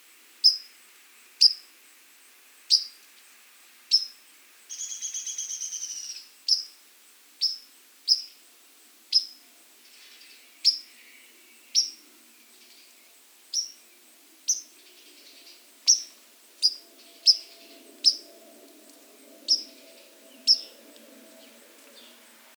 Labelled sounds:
White-throated Sparrow (Zonotrichia albicollis)
- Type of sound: call